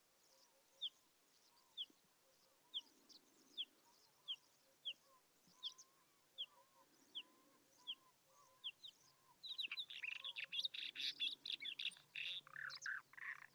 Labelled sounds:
Isabelline Wheatear (Oenanthe isabellina)
- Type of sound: song